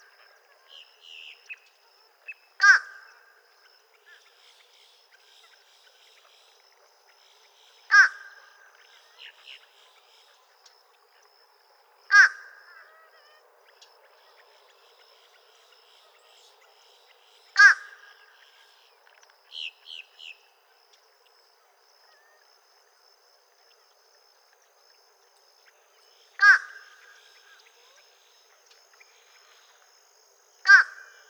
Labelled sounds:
Fish Crow (Corvus ossifragus)
- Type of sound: call